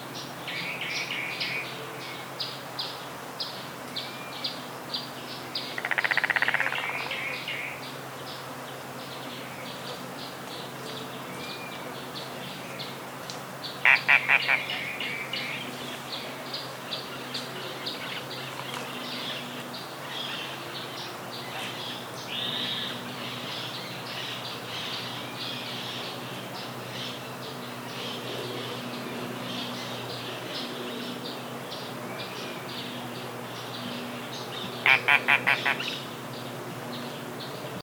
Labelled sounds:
Mangrove Cuckoo (Coccyzus minor)